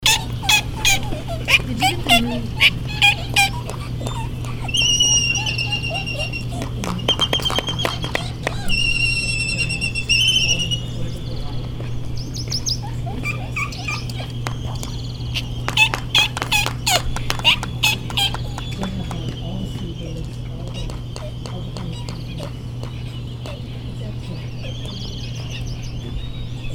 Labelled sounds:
Laysan Albatross (Phoebastria immutabilis)
- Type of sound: begging call, call, song
- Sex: female, male
- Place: Sand Island Midway Atoll, United States
- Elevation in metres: 10
- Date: 2012-03-13 11:40
- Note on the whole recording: Laysan albatross eh ... eh ... eh call ... open mic ... voices ... and a washing machine